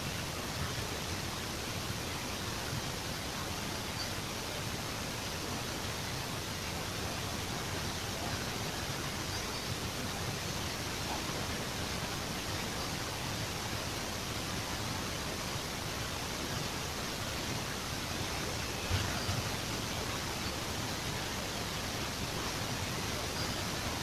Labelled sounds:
Northern Raven (Corvus corax)
- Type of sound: call